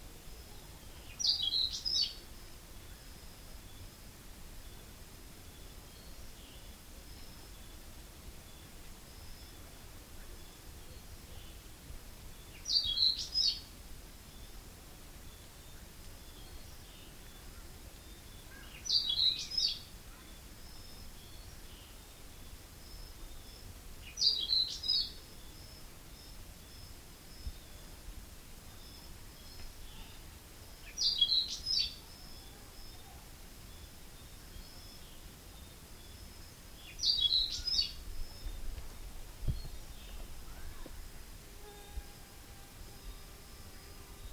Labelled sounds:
Orange-billed Nightingale-Thrush (Catharus aurantiirostris)
- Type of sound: song
- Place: Ocaña, Agua de la Virgen, Cerro de la virgen, Norte de Santander, Colombia
- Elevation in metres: 1600
- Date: 2005-07-27 16:05
- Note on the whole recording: El mismo individuo que XC12572. Cantando desde el Chusque